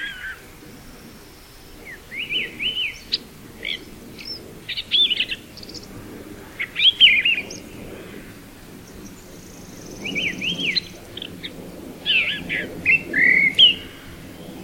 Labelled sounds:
Chinese Thrush (Turdus mupinensis)
- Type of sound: song